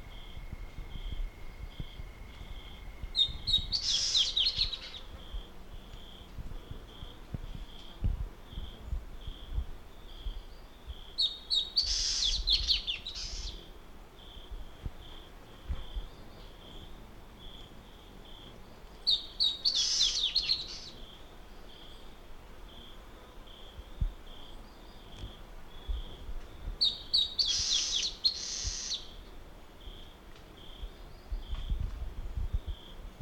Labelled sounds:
Streak-headed Antbird (Drymophila striaticeps)
- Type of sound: song